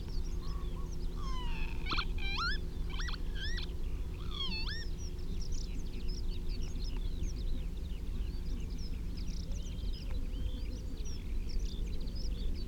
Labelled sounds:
Northern Lapwing (Vanellus vanellus)
- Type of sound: song
- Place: Ryedale District (near West Lutton), North Yorkshire, England, United Kingdom
- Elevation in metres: 100
- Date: 2009-03-26
- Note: Northern lapwing song ... not filtered ... parabolic ... background noise ... recorded early morning